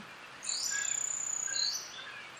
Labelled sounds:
White-barred Piculet (Picumnus cirratus)
- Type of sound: song
- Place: Itatiaia National Park, Rio de Janeiro, Brazil
- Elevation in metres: 1700
- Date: 2021-09-25 12:47